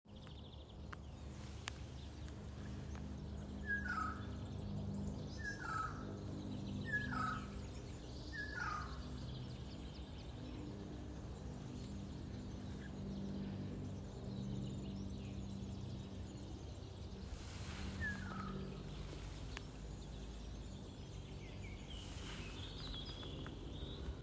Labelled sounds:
Eurasian Jay (Garrulus glandarius)
- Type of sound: song
- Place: Bolle di Magadino, Locarno, Locarno, Ticino, Switzerland
- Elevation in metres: 220
- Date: 2022-04-10 11:30
- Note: The recording was made using iPhone 13 pro with the voice recorder. Three birds were actually heard with this song. The birds were in a wet woodland with mature willows and oaks at the Ticino delta at the north end La<go Maggiore. The birds were between 8 and 12 meters above me. One bird was heard but not seen 1500m north of the recording site. This bird was hidden in willow scrub